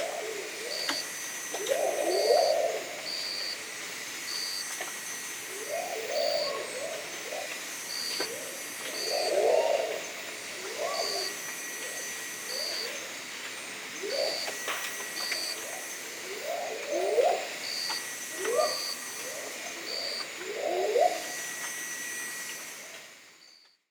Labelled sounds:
Green Imperial Pigeon (Ducula aenea)
- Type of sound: call